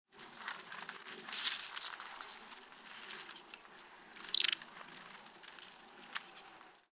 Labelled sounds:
Long-tailed Tit (Aegithalos caudatus)
- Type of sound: alarm call, call
- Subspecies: caudatus
- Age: adult
- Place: Gmina Stary Brus (near Kołacze), włodawski, lubelskie, Poland
- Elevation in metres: 160
- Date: 2021-01-01 13:00